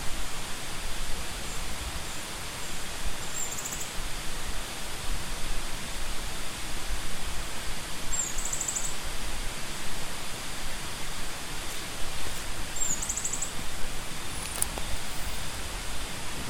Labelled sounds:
Olive Finch (Arremon castaneiceps)